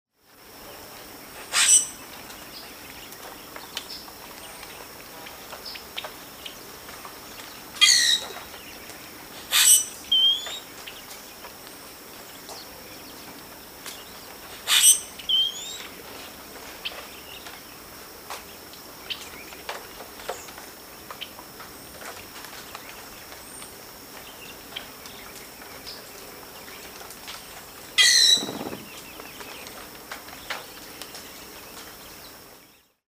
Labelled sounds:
Common Grackle (Quiscalus quiscula)
- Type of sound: call
- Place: River Lakes Conservation Area near Viera, Brevard Co, Florida, United States
- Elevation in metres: 0
- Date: 2016-12-05 08:38